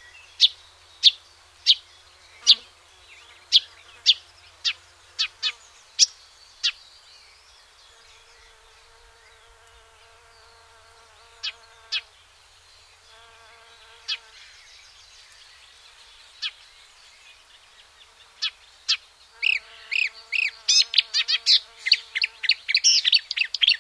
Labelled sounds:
Marsh Warbler (Acrocephalus palustris)
- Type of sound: song